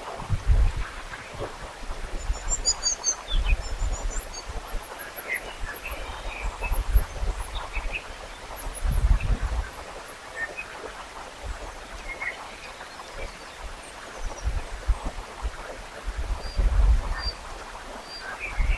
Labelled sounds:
Semicollared Flycatcher (Ficedula semitorquata)
- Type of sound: song